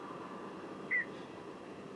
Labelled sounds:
Little Bittern (Ixobrychus minutus)
- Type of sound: nocturnal flight call
- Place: Plaça Vila VNG - Catalunya, Spain
- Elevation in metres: 20
- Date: 2021-06-10 03:25